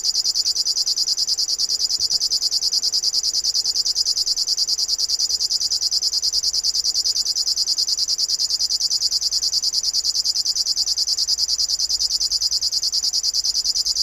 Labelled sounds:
River Warbler (Locustella fluviatilis)
- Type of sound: song